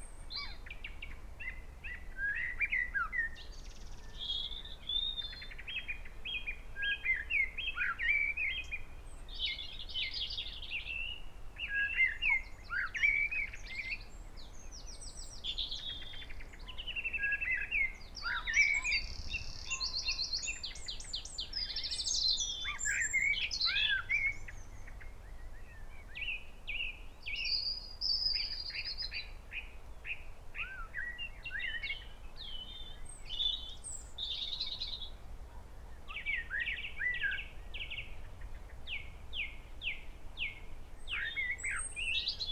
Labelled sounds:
Common Blackbird (Turdus merula)
- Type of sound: song